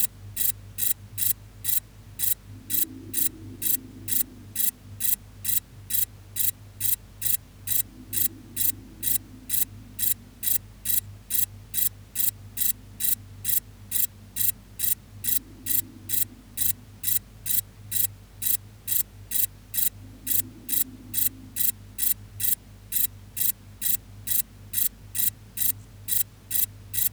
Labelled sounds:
Greek Bush-cricket (Rhacocleis graeca)
- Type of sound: calling song